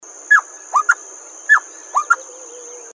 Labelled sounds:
Bicolored Wren (Campylorhynchus griseus)
- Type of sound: song
- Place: Piscicola NY, Colombia
- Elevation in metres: 900
- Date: 2020-09-13 08:00